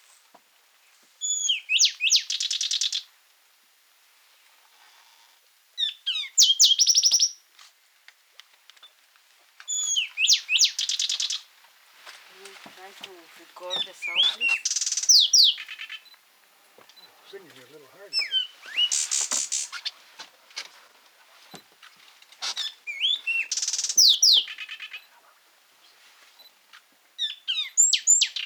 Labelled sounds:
Zapata Wren (Ferminia cerverai)
- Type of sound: song